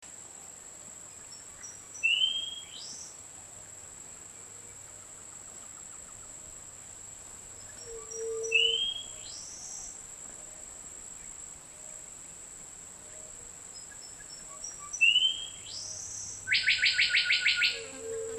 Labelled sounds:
Banded Wren (Thryophilus pleurostictus)
- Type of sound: song
- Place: La Ensenada, Costa Rica
- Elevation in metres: 10
- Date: 2006-07-02 08:30